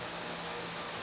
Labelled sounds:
Yellow-browed Warbler (Phylloscopus inornatus)
- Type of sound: call
- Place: Schiermonnikoog, Schiermonnikoog, Friesland, Netherlands
- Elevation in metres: 4
- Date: 2020-10-01 14:05